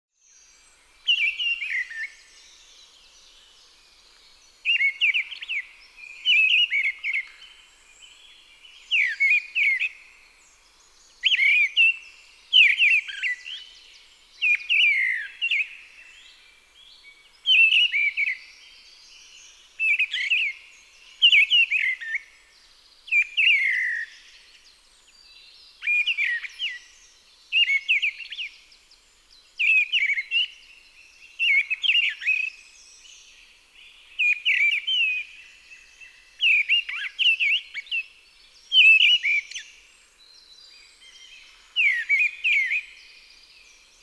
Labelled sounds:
Mistle Thrush (Turdus viscivorus)
- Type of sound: song
- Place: Bierbeek, Vlaams-Brabant, Vlaanderen, Belgium
- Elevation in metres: 110
- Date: 2021-02-21 08:00